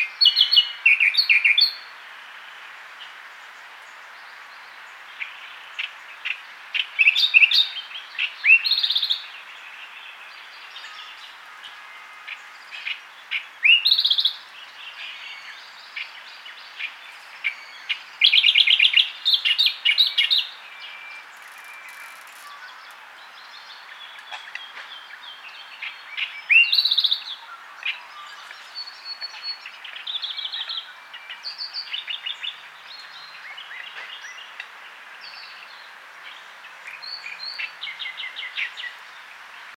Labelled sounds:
Australian Reed Warbler (Acrocephalus australis)
- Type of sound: call